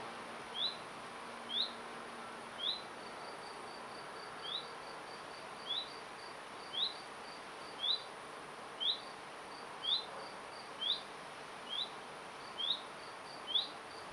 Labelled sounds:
Common Redstart (Phoenicurus phoenicurus)
- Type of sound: alarm call, call
- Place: Saint-Rambert-d'Albon, Drôme, Auvergne-Rhône-Alpes, France
- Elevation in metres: 160
- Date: 2021-06-13 10:00